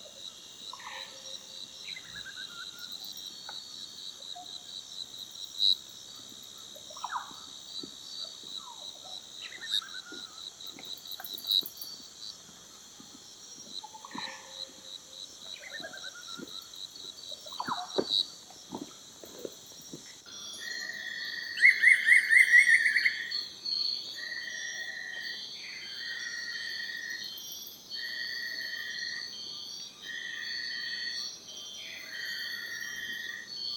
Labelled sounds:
Amazonian Barred Woodcreeper (Dendrocolaptes certhia)
- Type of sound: dawn song